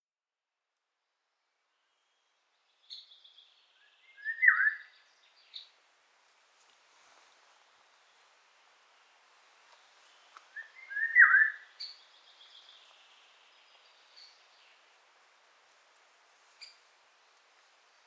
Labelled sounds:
Eurasian Golden Oriole (Oriolus oriolus)
- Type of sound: song
- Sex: male
- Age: adult
- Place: Zomerhuisbos, Lauwersmeer, Netherlands
- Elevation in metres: 10
- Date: 2022-05-07 12:29